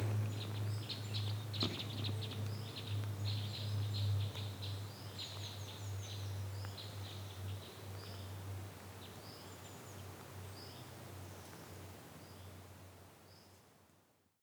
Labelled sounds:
Red Crossbill (Loxia curvirostra)
- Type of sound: flight call
- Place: Naturpark Stromberg-Heuchelberg, Baden-Württemberg, Germany
- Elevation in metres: 360
- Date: 2017-07-14 18:59
- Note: Type D flight call. Probably same Crossbills as in XC445092 on their way back. High-pass filter 75 Hz 48 dB, 400 Hz 6 dB